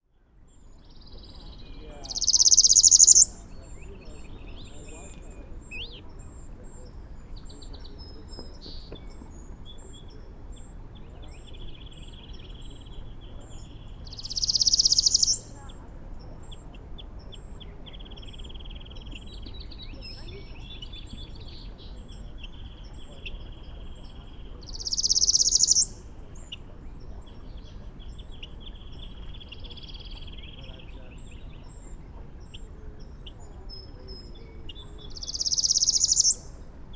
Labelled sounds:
Northern Parula (Setophaga americana)
- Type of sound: song
- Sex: male
- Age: adult
- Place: Los Osos, Montana de Oro Campground, San Luis Obispo County, California, United States
- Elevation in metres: 20
- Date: 2022-05-22 7:30
- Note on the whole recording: Field marks seen: broken eye ring, yellow throat and chest, yellow lower mandible, dull yellow (green) mantle, 2 white wing bars, blue gray head, wings and back. Buzzy end note indicates west of Mississippi variety of NOPA. California Towhee's wing beats at 0:51.3 and 1:39.0 .(Sennheiser ME62 omni mic, 24 inch Roché parabola, Marantz PMD 661)